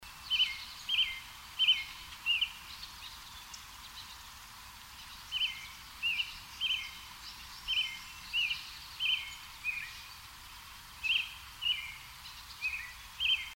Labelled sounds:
American Robin (Turdus migratorius)
- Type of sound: call
- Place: Stony Creek Metropark, Macomb County, Michigan, United States
- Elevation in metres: 240
- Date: 2015-06-12 09:00